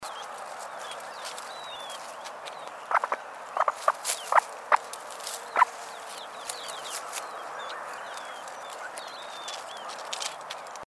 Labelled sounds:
Cape Spurfowl (Pternistis capensis)
- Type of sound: ad calling to small juvs
- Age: adult
- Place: Kirstenbosch Botanical Garden, Cape Town, Western Cape, South Africa
- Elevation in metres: 130
- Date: 2019-10-17 12:15